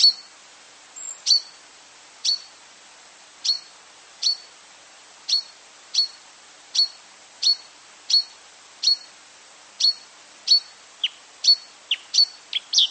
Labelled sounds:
Marsh Warbler (Acrocephalus palustris)
- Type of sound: song